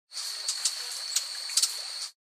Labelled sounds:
White-vented Plumeleteer (Chalybura buffonii)
- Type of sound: call
- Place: Reserva Entreaguas, Coello - Cocora, Ibagué, Tolima, Colombia
- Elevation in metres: 1200
- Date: 2017-07-16 14:20
- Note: Individuos grabado en libadero y con aparente conflicto agonístico con Florisuga mellivora. Grabación hecha en el marco del Proyecto "Estudio técnico y participativo de la biodiversidad aviar del municipio de Ibagué – Tolima, como estrategia para la consolidación del ecoturismo de aves, la conservación de sus hábitats y el desarrollo de procesos de educación ambiental" Universidad de Ibagué - Rednatur - Colciencias